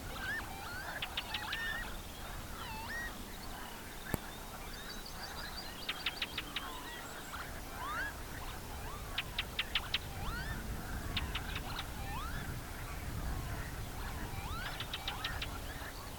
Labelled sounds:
Ring Ouzel (Turdus torquatus)
- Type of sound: call
- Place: Kalmthout, Antwerpen, Vlaanderen, Belgium
- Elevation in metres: 20
- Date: 2018-04-21 00:00